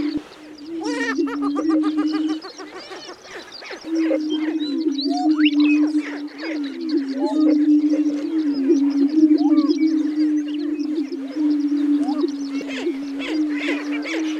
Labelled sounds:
Greater Prairie Chicken (Tympanuchus cupido)
- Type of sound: call